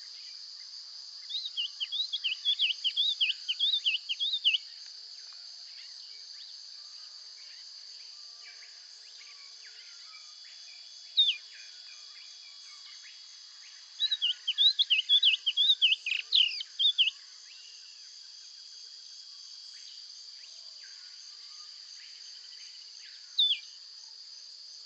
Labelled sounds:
Plumbeous Seedeater (Sporophila plumbea)